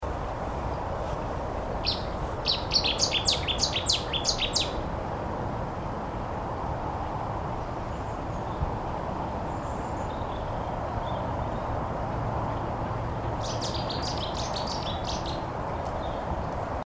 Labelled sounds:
Cetti's Warbler (Cettia cetti)
- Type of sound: song
- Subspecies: cetti
- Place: Great Britain (near Willington), Derbyshire, England, United Kingdom
- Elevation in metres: 40
- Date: 2020-09-22 10:30